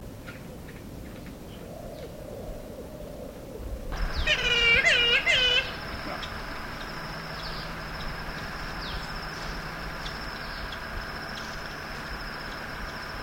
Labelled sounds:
Christmas Frigatebird (Fregata andrewsi)
- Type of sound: call
- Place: Christmas Island, Australia
- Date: 1999-05-15